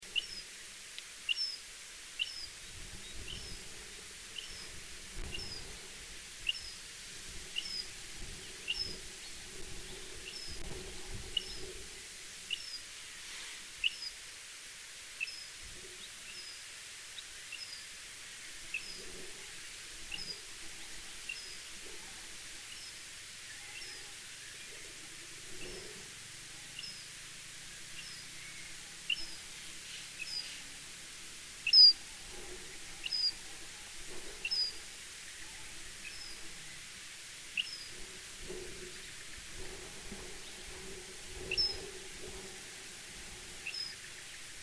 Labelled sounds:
Great Grey Shrike (Lanius excubitor)
- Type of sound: call, call allarm
- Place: Meadows near Janówek near Narew River (Łąki koło Janówka nad Narwią), Poland
- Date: 2010-04-11 14:00